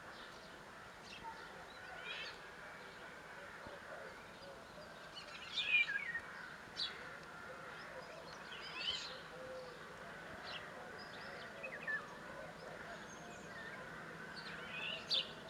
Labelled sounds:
Eurasian Golden Oriole (Oriolus oriolus)